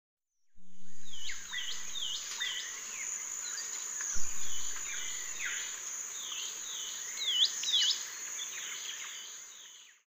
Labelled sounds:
Samoan Flycatcher (Myiagra albiventris)
- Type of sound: call
- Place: Upolu, Lake Lanoto'o, Western Samoa
- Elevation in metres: 650
- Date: 2012-07-06 07:59
- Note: Two birds (possibly paired) moving through higher strata of secondary forest